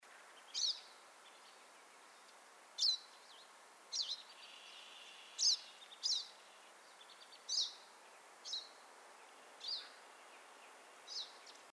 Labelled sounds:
Pine Siskin (Spinus pinus)
- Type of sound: call
- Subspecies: macropterus
- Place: La Corona Arriba, Sierra San Pedro Martir, Baja California, Mexico
- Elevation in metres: 2500
- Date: 2006-05-10
- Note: calls, perched, then in flight